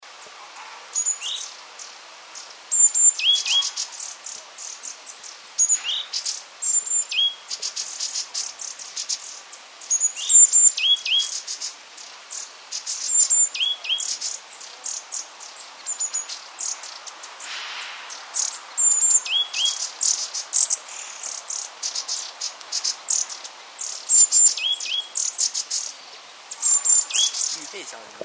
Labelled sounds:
Green-backed Tit (Parus monticolus)
- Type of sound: alarm call
- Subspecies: yunnanensis
- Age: adult
- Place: 紫溪山风景区(Zikei mountain scenic area), Chuxiong Yi Autonomous Prefecture, Yunnan, China
- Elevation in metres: 2500
- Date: 2024-02-02 10:26
- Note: one large flock in a mixed flock calling to my pishing this recording is mistakenly taken at the lowest quality of intake of my recorder, and so are most of my Yunnan recordings during the trip